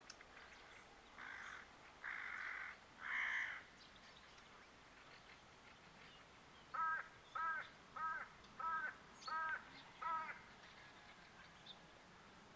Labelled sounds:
Hooded Crow (Corvus cornix)
- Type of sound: call
- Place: Morgaushskiy rayon, Chuvashia, Russian Federation
- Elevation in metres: 140
- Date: 2013-07-21 07:00